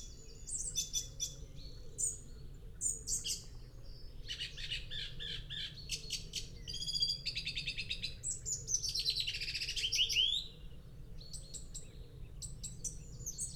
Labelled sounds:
Song Thrush (Turdus philomelos)
- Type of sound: song